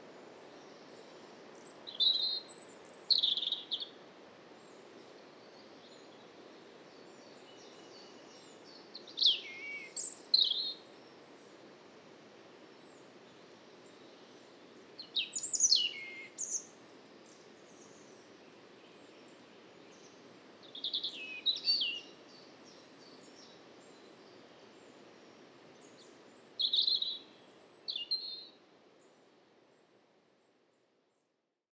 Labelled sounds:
European Robin (Erithacus rubecula)
- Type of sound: song